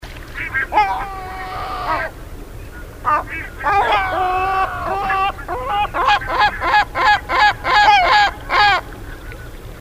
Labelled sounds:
Great Black-backed Gull (Larus marinus)
- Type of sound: call
- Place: Baltic Sea near Matsalu, Estonia
- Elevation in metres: 1
- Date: 2010-04-30 18:00
- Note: call - conflict for food